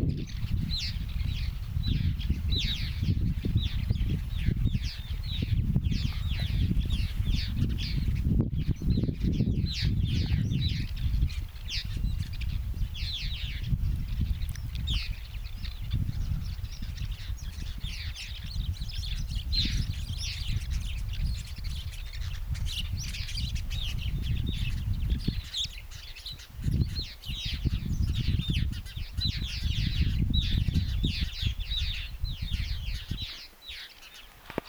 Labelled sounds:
South African Cliff Swallow (Petrochelidon spilodera)
- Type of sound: call